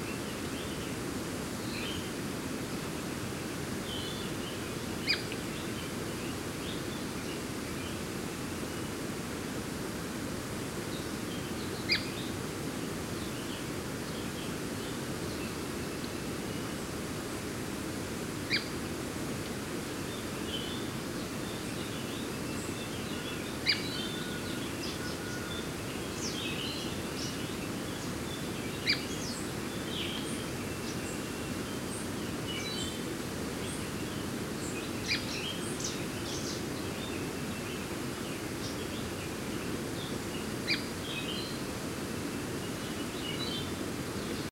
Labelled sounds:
Sulphur-bellied Tyrannulet (Mecocerculus minor)
- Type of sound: dawn song